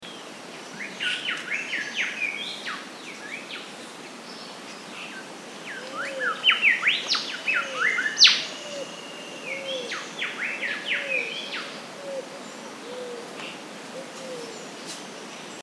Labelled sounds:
Yellow-throated Whistler (Pachycephala macrorhyncha)
- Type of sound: call, song
- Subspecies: fuscoflava
- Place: Tanimbar, nr Kormomolin, Yamdena Island, Maluku, Indonesia
- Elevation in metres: 90
- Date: 2013-10-13 10:23